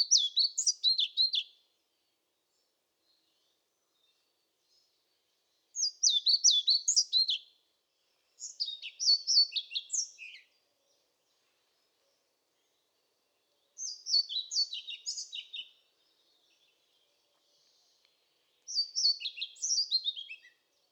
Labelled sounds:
European Pied Flycatcher (Ficedula hypoleuca)
- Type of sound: song